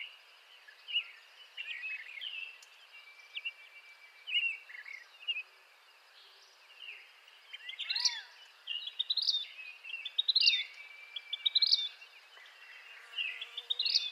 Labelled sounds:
Vermilion Flycatcher (Pyrocephalus obscurus)
- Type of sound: dawn song